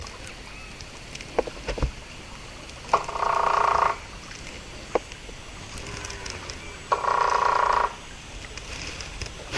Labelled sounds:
Kaempfer's Woodpecker (Celeus obrieni)
- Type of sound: drumming
- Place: Guapó, Goiás, Brazil
- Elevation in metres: 600
- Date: 2013-08-10 16:00
- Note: Fêmea e macho se refugiam tamborilando dentro de um tabocal( Guandua ssp) denso após o uso do playback. Área de mata ripária inundável totalmente degradada por rebanhos de gado